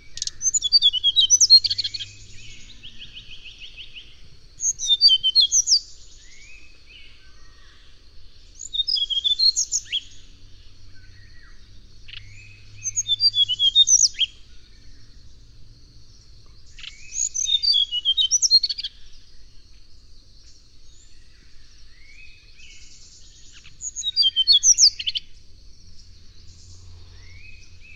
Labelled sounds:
Tickell's Blue Flycatcher (Cyornis tickelliae)
- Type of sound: song